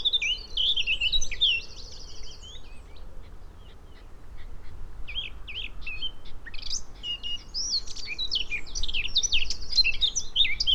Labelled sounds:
Eurasian Blackcap (Sylvia atricapilla)
- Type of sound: song